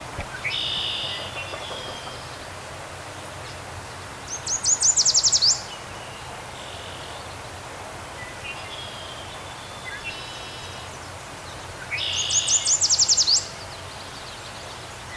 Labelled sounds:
American Yellow Warbler (Setophaga aestiva)
- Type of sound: song
- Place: Hawk Rise Sanctuary (near Linden), Union County, New Jersey, United States
- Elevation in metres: 0
- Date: 2020-05-04 07:30
- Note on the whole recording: Edge of Hardwood forest